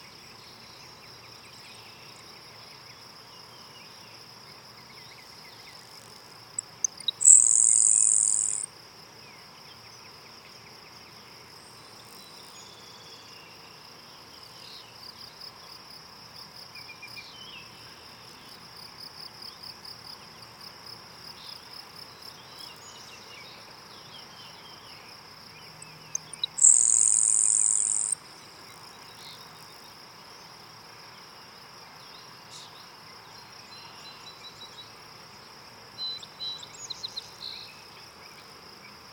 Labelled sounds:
Grasshopper Sparrow (Ammodramus savannarum)